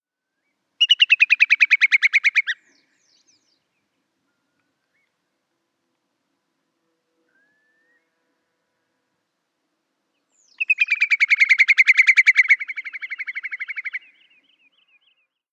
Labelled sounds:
Eurasian Whimbrel (Numenius phaeopus)
- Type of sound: alarm call
- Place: Gransjön, Vilhelmina Municipality, Västerbotten County, Sweden
- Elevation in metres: 550
- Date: 2022-06-07 20:00